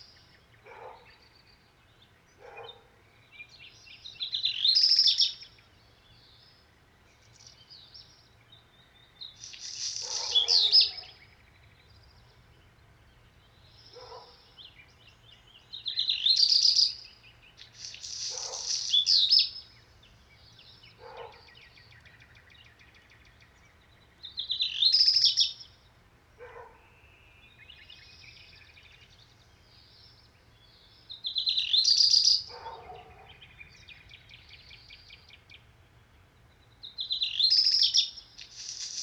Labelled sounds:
Black Redstart (Phoenicurus ochruros)
- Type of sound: song